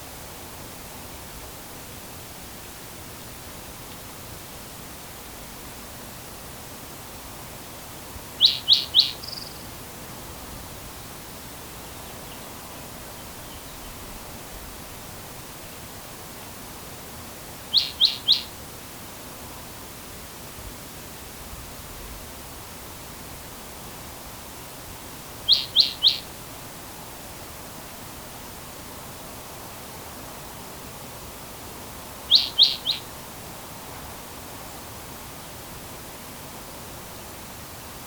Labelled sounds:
Spotted Towhee (Pipilo maculatus)
- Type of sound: song
- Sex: male
- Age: adult
- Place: Home, Bishop, Inyo County, California, United States
- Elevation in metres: 1300
- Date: 2021-04-22 08:00
- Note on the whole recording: Audio Technica ATR 6550 Tascam Dr-05 Audacity